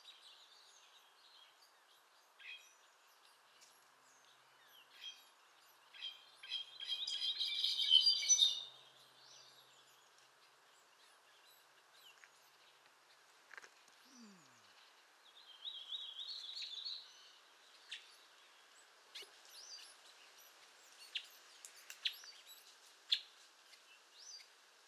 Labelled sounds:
Brown-backed Solitaire (Myadestes occidentalis)
- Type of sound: song